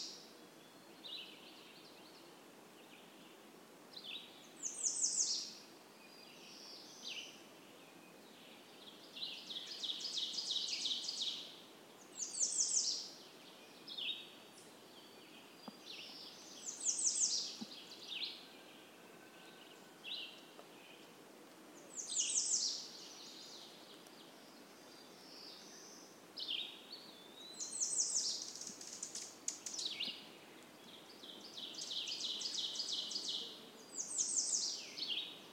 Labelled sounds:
Chestnut-sided Warbler (Setophaga pensylvanica)